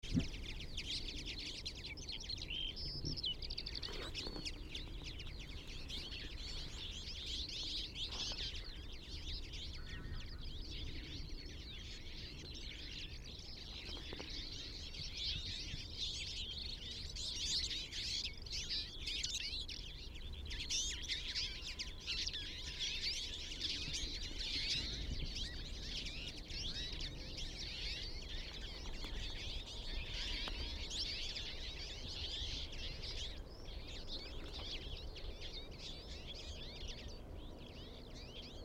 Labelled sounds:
Twite (Linaria flavirostris)
- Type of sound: flight call
- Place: Uppsala, Uppsala län, Sweden
- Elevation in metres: 30
- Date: 2015-03-24 12:00